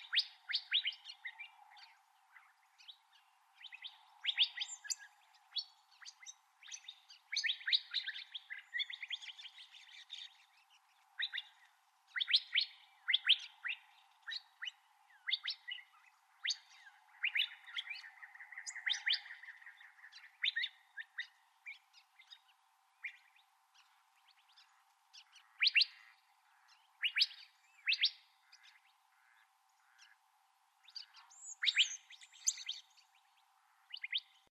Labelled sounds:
Curve-billed Thrasher (Toxostoma curvirostre)